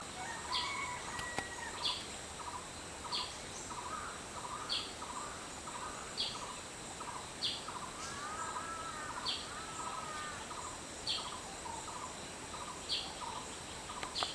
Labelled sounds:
Black-headed Bulbul (Brachypodius melanocephalos)
- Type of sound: call
- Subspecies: melanocephalos
- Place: Makunda Christian Hospital, Karimganj, Assam, India
- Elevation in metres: 50
- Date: 2016-04-09 07:30